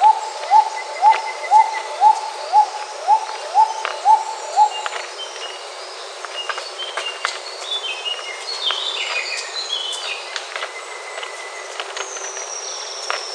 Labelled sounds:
Little Cuckoo-Dove (Macropygia ruficeps)
- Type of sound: song